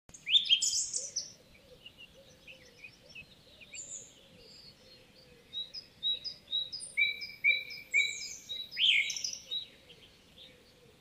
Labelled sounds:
Song Thrush (Turdus philomelos)
- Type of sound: song
- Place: Brandenburg (near Heidesee), Brandenburg, Germany
- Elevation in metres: 40
- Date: 2017-06-21 04:57